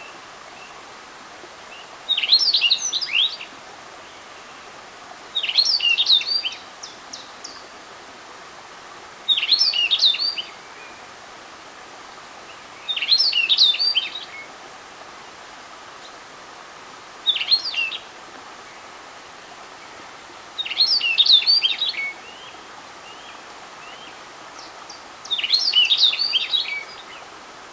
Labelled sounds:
Rustic Bunting (Emberiza rustica)
- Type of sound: song